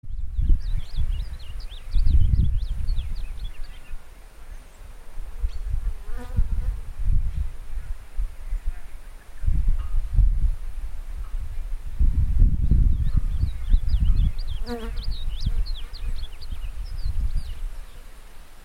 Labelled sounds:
Grey-crowned Yellowthroat (Geothlypis poliocephala)
- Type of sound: song
- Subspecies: palpebralis
- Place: El Cortijo del Lago, Santa Cruz de Yojoa, Cortés, Honduras
- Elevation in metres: 650
- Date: 2016-08-07 16:30